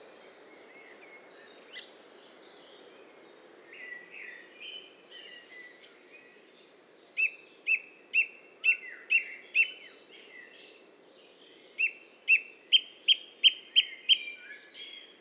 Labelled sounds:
Song Thrush (Turdus philomelos)
- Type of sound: song